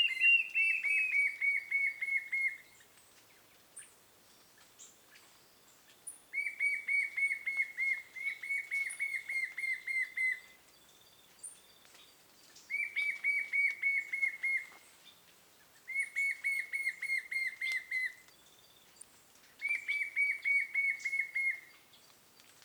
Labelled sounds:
White-shouldered Fire-eye (Pyriglena leucoptera)